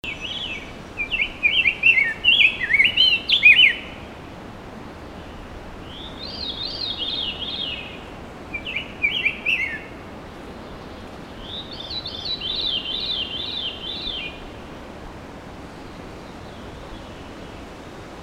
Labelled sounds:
Rose-breasted Grosbeak (Pheucticus ludovicianus)
- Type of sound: song
- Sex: male
- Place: Danby (near Spencer), Tompkins County, New York, United States
- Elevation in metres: 500
- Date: 2018-06-14 08:00